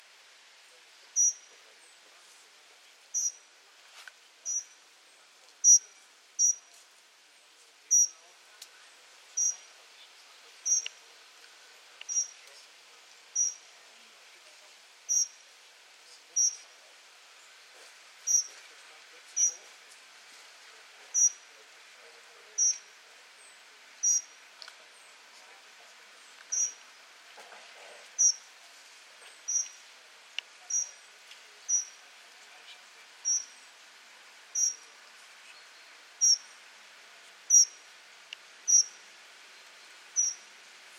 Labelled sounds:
Dunnock (Prunella modularis)
- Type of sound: call
- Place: Frankfurt am Main, Darmstadt, Hessen, Germany
- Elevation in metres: 160
- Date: 2018-11-17 10:00